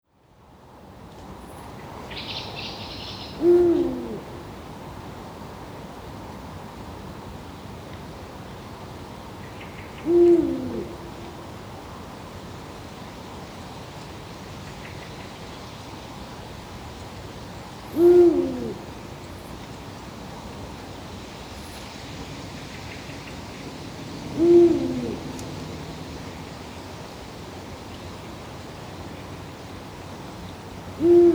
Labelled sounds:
Eurasian Eagle-Owl (Bubo bubo)
- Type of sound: song
- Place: Naturpark Stromberg-Heuchelberg, Baden-Württemberg, Germany
- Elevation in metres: 420
- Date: 2014-10-24
- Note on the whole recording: Same bird as XC200557, different perch. Singing for at least half an hour, occasionally moving to another perch. Dusk in mixed forest. Not exact location due to conservation